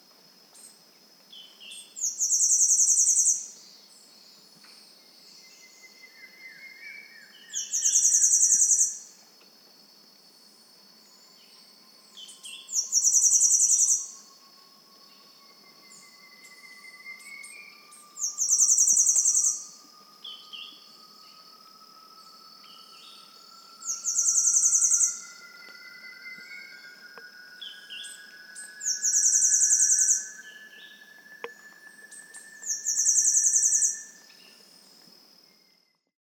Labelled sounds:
Temminck's Seedeater (Sporophila falcirostris)
- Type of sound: song